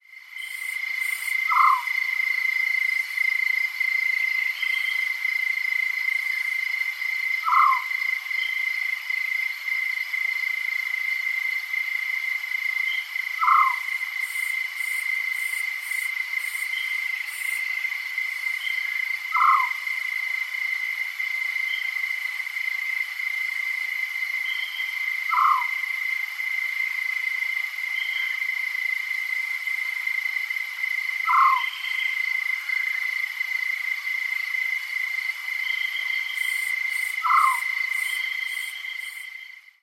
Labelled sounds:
African Scops Owl (Otus senegalensis)
- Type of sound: call
- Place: Bathurst, Eastern Cape, South Africa
- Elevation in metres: 240
- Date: 2016-05-21 18:12